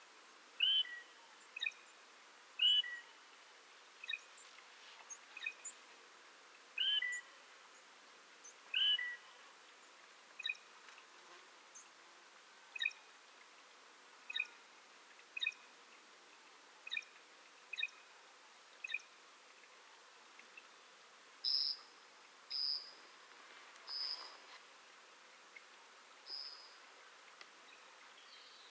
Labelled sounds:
Loggerhead Shrike (Lanius ludovicianus)